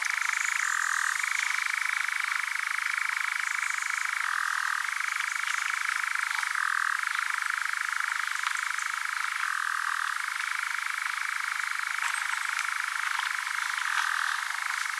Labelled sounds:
European Nightjar (Caprimulgus europaeus)
- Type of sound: song
- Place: Ede, Ede, Gelderland, Netherlands
- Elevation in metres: 50
- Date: 2015-07-02 22:09